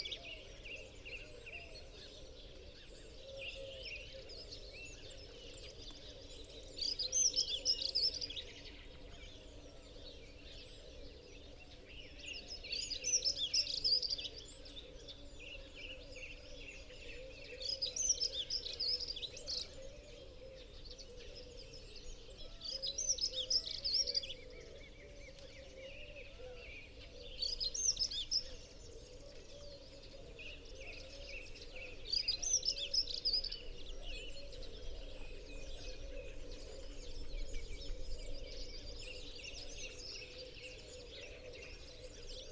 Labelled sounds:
Dunnock (Prunella modularis)